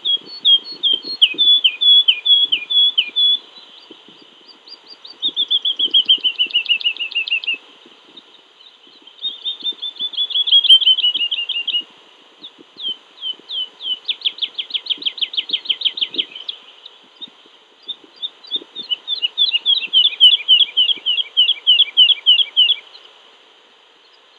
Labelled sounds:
Woodlark (Lullula arborea)
- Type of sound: song